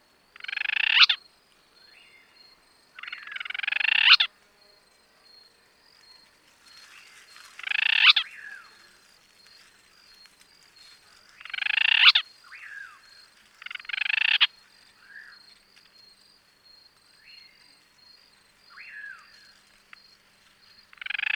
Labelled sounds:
White-throated Flycatcher (Empidonax albigularis)
- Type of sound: song